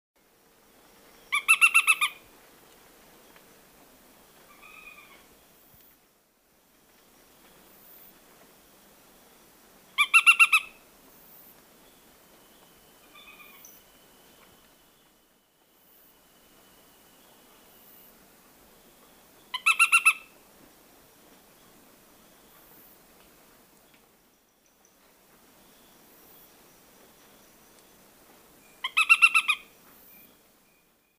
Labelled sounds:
Narino Tapaculo (Scytalopus vicinior)
- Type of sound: call
- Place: Esmeraldas: San Vicente Alto, Cordillera de Lachas, Cotacachi-Cayapas Ecological Reserve, Ecuador
- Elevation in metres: 1750
- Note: Moore et al. 2013: Bird Sounds of Ecuador DVD 2 birds. Intervals shortened